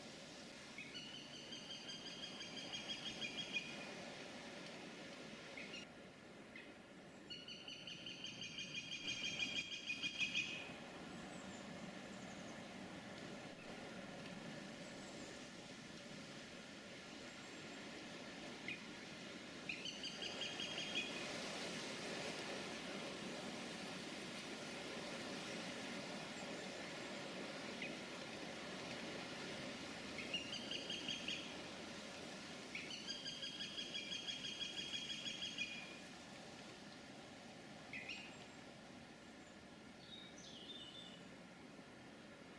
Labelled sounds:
Northern Goshawk (Accipiter gentilis)
- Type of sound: call